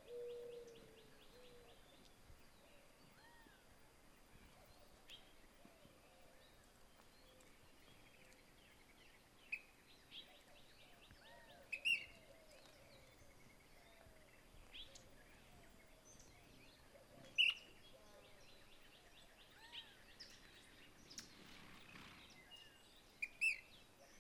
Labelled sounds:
Ash-throated Flycatcher (Myiarchus cinerascens)
- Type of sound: call